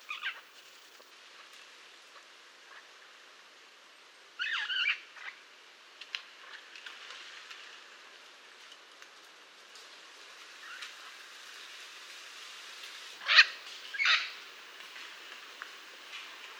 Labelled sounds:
Lilac-crowned Amazon (Amazona finschi)
- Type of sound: call
- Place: REMM-- El Chalate Grande, Sonora, MX, Mexico
- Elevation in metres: 600
- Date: 2016-03-23 10:29